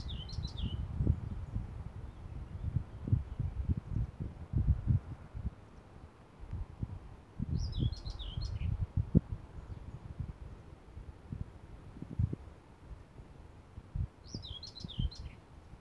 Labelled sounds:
Common Whitethroat (Curruca communis)
- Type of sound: song
- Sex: male
- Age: adult
- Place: Gemeinde Pöttelsdorf (near Pöttelsdorf), Mattersburg, Burgenland, Austria
- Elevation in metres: 220
- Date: 2020-06-01 13:30
- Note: in hedgerow between fields near stream, forest and vineyards in the surrounding area